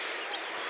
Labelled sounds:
Sanderling (Calidris alba)
- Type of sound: flight call
- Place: Lège-Cap-Ferret, Gironde, Nouvelle-Aquitaine, France
- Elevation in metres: 10
- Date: 2019-10-23 09:00